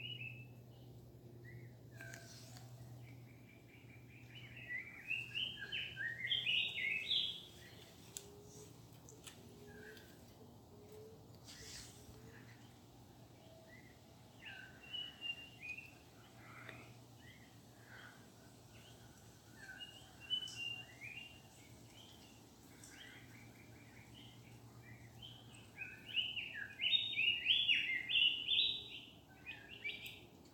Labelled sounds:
Grey Whistler (Pachycephala simplex)
- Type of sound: song